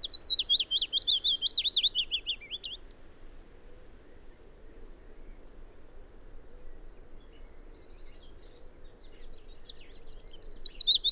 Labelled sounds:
Willow Warbler (Phylloscopus trochilus)
- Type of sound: song